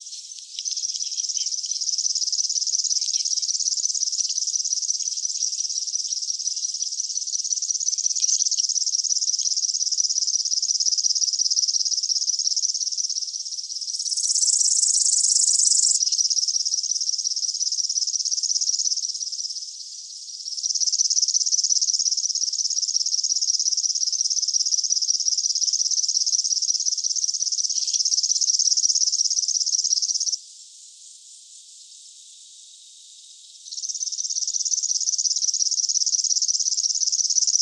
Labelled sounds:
River Warbler (Locustella fluviatilis)
- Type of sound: song
- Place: Gmina Białowieża (near Teremiski), hajnowski, podlaskie, Poland
- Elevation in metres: 150
- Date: 2016-07-16 11:30